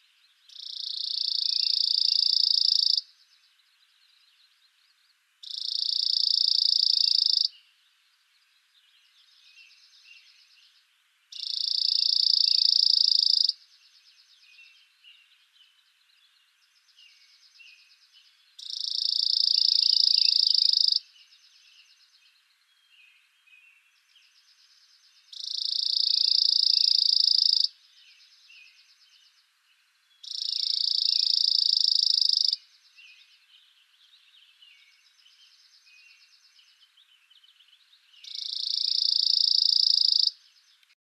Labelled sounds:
Chipping Sparrow (Spizella passerina)
- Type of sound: song